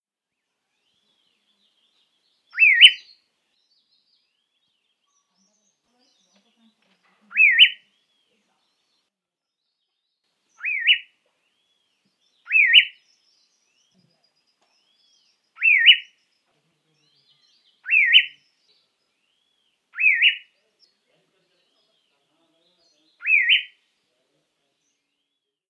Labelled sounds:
Chestnut-crowned Laughingthrush (Trochalopteron erythrocephalum)
- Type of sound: call
- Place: Pelling, Sikkim, India
- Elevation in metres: 2000
- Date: 2022-04-27 09:30